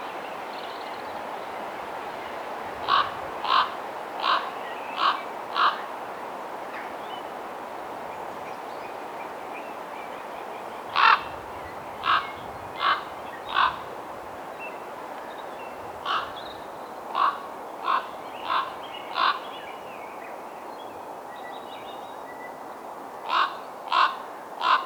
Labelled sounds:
Northern Raven (Corvus corax)
- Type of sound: call